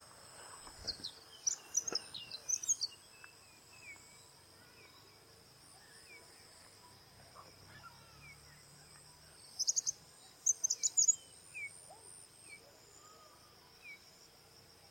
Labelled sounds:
Blunt-winged Warbler (Acrocephalus concinens)
- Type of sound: song
- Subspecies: stevensi
- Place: Makunda Christian Hospital, Karimganj, Assam, India
- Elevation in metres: 50
- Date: 2015-11-13 16:30